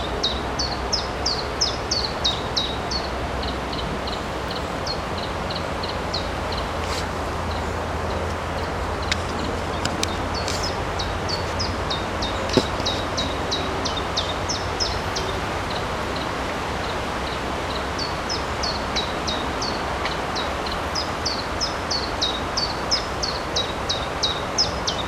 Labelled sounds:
Common Chiffchaff (Phylloscopus collybita)